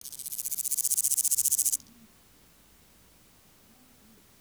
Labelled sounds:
Lesser Mottled Grasshopper (Stenobothrus stigmaticus)
- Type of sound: calling song
- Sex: male
- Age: adult
- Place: N.P.Veluwezoom, Beekhuizerhei, Netherlands
- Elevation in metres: 85
- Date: 1992-09-09
- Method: studio recording